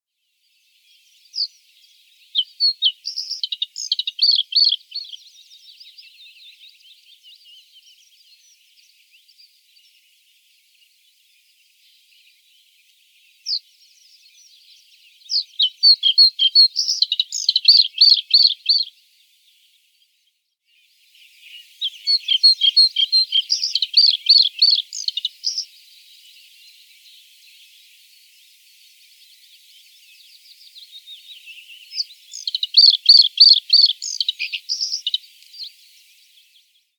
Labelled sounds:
Bluethroat (Luscinia svecica)
- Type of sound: song
- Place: Fiel-Sued, Dithmarschen, Schleswig-Holstein, Germany
- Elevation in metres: 1
- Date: 2011-04-11
- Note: in degenerated bog and wet pastures with shrubs and reeds